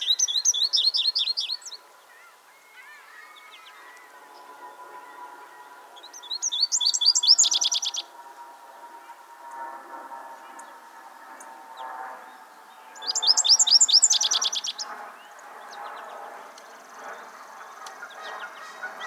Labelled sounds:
American Goldfinch (Spinus tristis)
- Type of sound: song